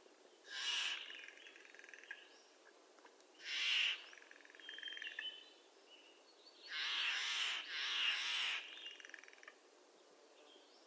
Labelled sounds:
Steller's Jay (Cyanocitta stelleri)
- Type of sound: call